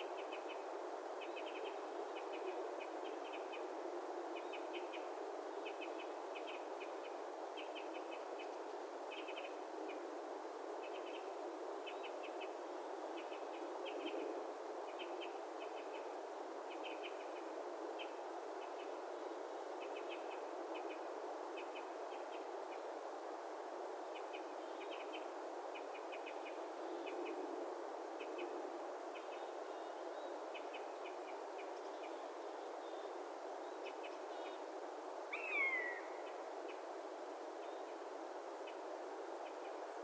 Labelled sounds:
Red Crossbill (Loxia curvirostra)
- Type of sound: call